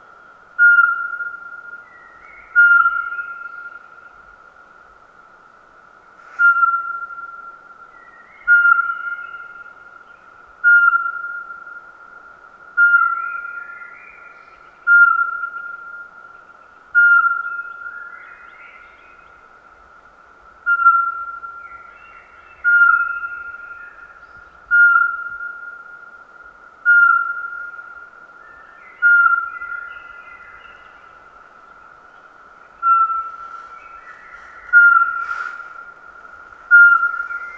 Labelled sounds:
Eurasian Pygmy Owl (Glaucidium passerinum)
- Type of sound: song